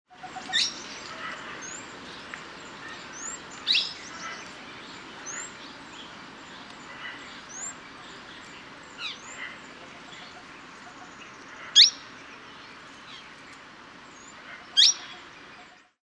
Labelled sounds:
Plum-headed Parakeet (Psittacula cyanocephala)